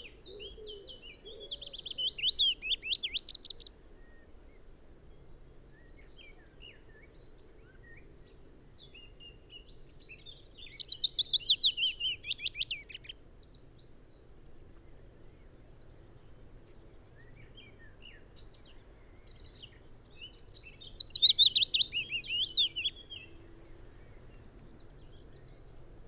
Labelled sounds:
Willow Warbler (Phylloscopus trochilus)
- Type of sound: song